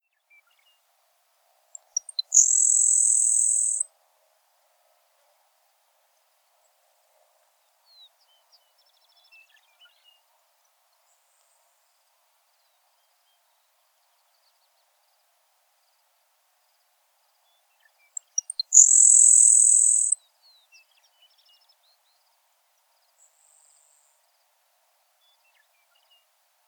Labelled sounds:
Grasshopper Sparrow (Ammodramus savannarum)
- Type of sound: song
- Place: Goshen, Bingham County, Idaho, United States
- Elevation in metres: 1635
- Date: 2011-07-02 07:56
- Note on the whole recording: Typical song